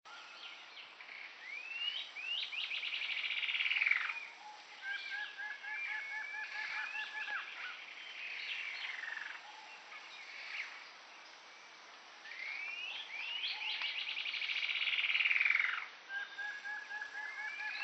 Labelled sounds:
Bluish-slate Antshrike (Thamnomanes schistogynus)
- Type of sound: call, song, calls
- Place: Rio Cuchichá, Parque Estadual Chandless, Manoel Urbano, Acre, Brazil
- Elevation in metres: 200
- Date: 2008-02-24 12:50